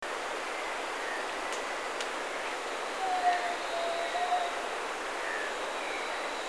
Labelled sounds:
Yellow-legged Tinamou (Crypturellus noctivagus)
- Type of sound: call, song
- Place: Mae Catira, Brazil
- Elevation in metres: 300
- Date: 2011-12-29 12:00
- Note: repeated once every minute